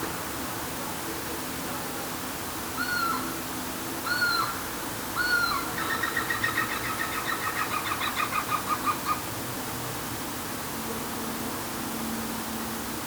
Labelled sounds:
Great Spotted Cuckoo (Clamator glandarius)
- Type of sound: nocturnal flight call
- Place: Cuenca Alta del Manzanares (near Soto del Real), Madrid, Comunidad de Madrid, Spain
- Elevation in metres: 950
- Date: 2002-04-11 04:30